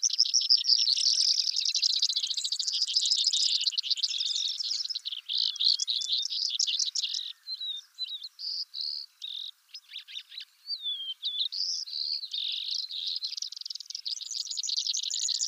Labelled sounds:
Brewer's Sparrow (Spizella breweri)